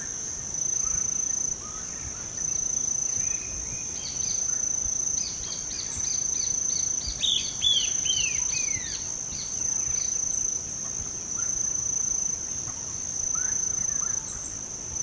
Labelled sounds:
Narrow-billed Woodcreeper (Lepidocolaptes angustirostris)